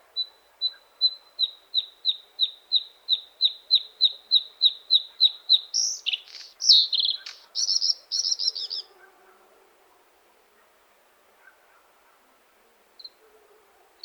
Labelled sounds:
Bluethroat (Luscinia svecica)
- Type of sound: song